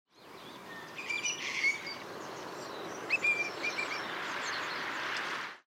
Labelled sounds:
Eurasian Whimbrel (Numenius phaeopus)